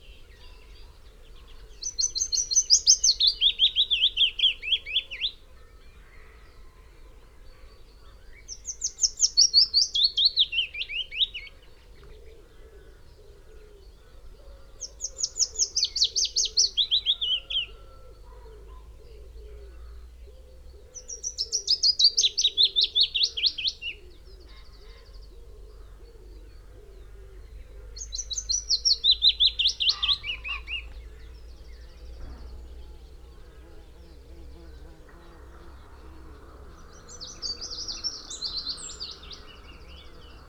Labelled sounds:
Willow Warbler (Phylloscopus trochilus)
- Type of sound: song
- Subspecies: trochilus
- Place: Ryedale District, (near West Lutton), North Yorkshire, England, United Kingdom
- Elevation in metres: 100
- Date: 2022-04-15 06:37